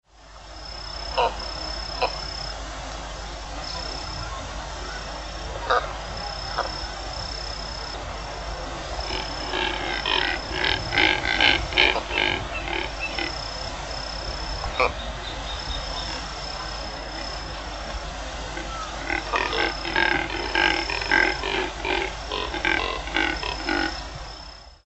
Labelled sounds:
Neotropic Cormorant (Nannopterum brasilianum)
- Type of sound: call
- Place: Laguna Ibera, Corrientes, Argentina
- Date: 2003-02-22